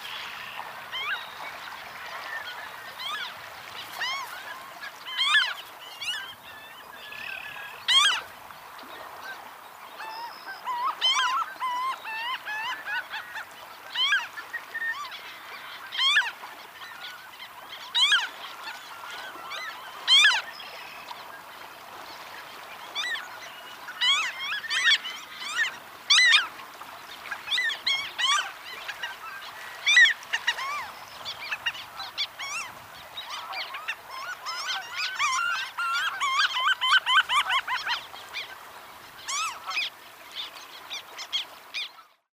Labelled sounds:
Franklin's Gull (Leucophaeus pipixcan)
- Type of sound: flight call